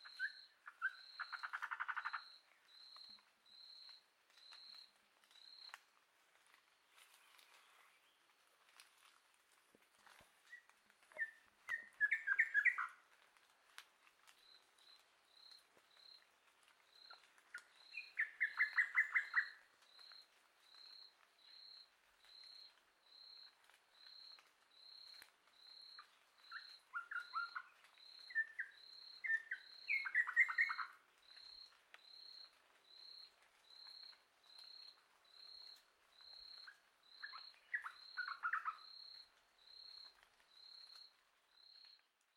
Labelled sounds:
Western Nicator (Nicator chloris)
- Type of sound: song